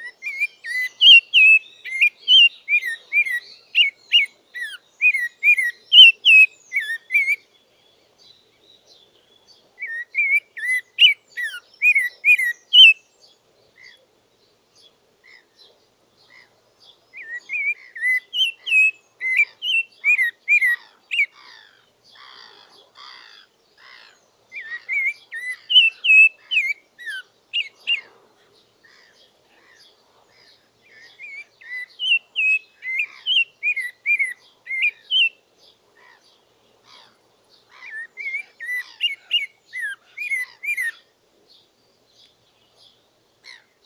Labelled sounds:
Rufous-bellied Thrush (Turdus rufiventris)
- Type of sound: song